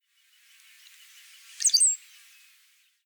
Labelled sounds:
Screaming Cowbird (Molothrus rufoaxillaris)
- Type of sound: call
- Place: Reserva Punta del Agua, San Luis, Argentina
- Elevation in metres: 550
- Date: 2018-11-02 14:30